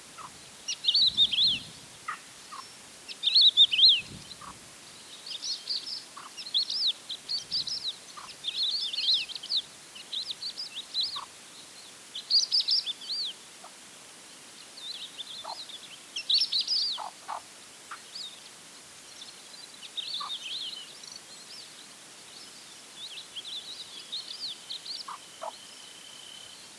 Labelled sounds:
Thekla's Lark (Galerida theklae)
- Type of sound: call, flight call
- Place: Cabranosa, Sagres, Vila do Bispo, Faro, Portugal
- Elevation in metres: 60
- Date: 2020-10-30 17:00
- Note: High-pass 2000hz Noise-reduction -5db Normalized -6db